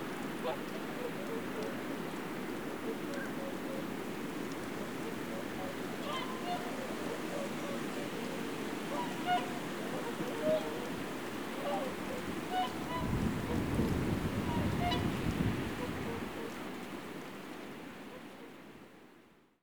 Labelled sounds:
Whooper Swan (Cygnus cygnus)
- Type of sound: call